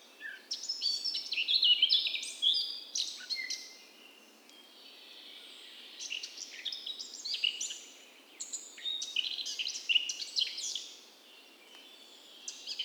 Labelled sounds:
Eurasian Blackcap (Sylvia atricapilla)